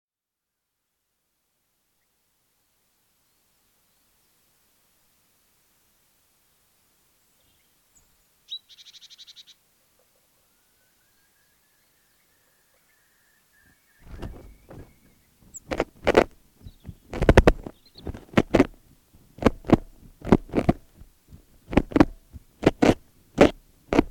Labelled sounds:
Great Tit (Parus major)
- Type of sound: call
- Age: adult
- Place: Rùm, Highland Council, Scotland, United Kingdom
- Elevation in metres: 10
- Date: 2023-04-15 07:31
- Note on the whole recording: Great tit landed on the dead cat attempting to pluck it for nesting material